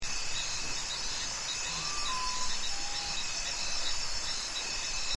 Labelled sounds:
Common Potoo (Nyctibius griseus)
- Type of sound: song
- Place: Manu Learning Center, Madre de Dios, Peru
- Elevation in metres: 500
- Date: 2011-07-14 19:23